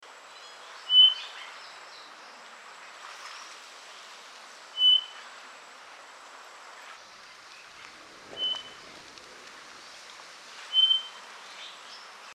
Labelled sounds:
Mangrove Whistler (Pachycephala cinerea)
- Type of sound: call
- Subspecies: cinerea
- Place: Menjangan Is Bali, Kabupaten Buleleng, Bali, Indonesia
- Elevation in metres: 60
- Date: 2017-08-23 09:18